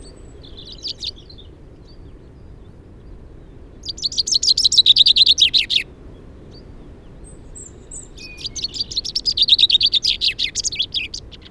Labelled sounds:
Common Chaffinch (Fringilla coelebs)